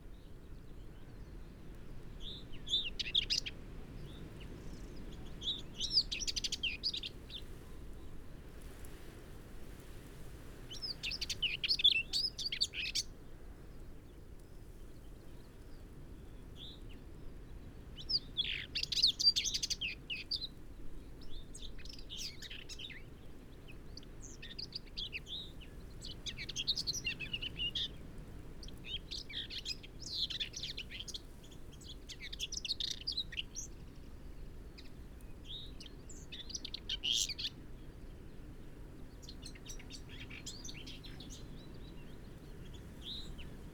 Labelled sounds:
Common Whitethroat (Curruca communis)